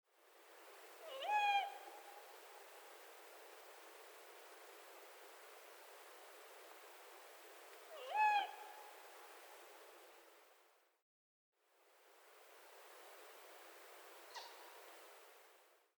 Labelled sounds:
Boreal Owl (Aegolius funereus)
- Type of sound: alarm call, call
- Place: Gmina Krzynowłoga Mała (near Grabowo-Zawady), Przasnysz County, Masovian Voivodeship, Poland
- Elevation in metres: 190
- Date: 2014-03-08 19:30